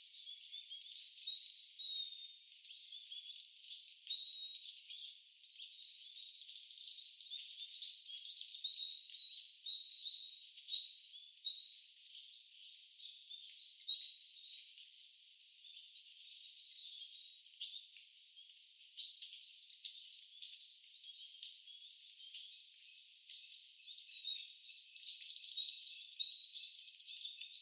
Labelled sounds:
Three-striped Warbler (Basileuterus tristriatus)
- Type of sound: song